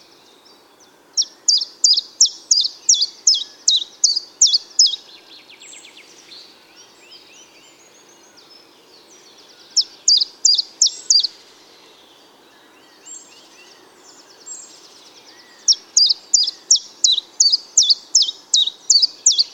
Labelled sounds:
Common Chiffchaff (Phylloscopus collybita)
- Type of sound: song